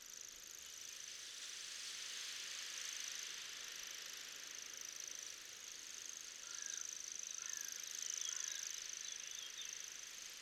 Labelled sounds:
Common Grasshopper Warbler (Locustella naevia)
- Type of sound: song